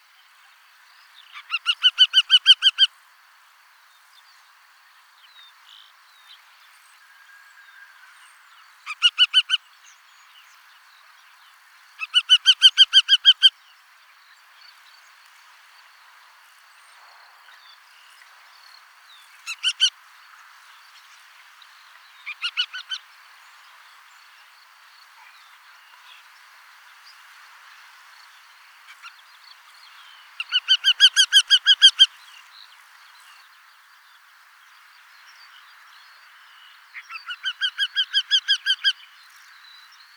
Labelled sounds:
Eurasian Wryneck (Jynx torquilla)
- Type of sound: song